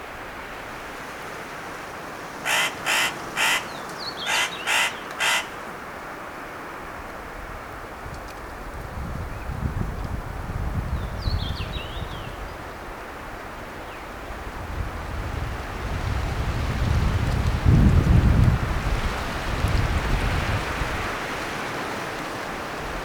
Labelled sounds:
Spotted Nutcracker (Nucifraga caryocatactes)